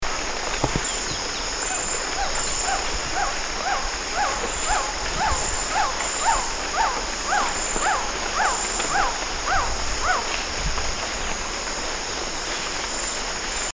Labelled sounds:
Black-tailed Trogon (Trogon melanurus)
- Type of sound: call
- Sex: male
- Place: Mâncio Lima, State of Acre, Brazil
- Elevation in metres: 360
- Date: 2019-05-13 07:00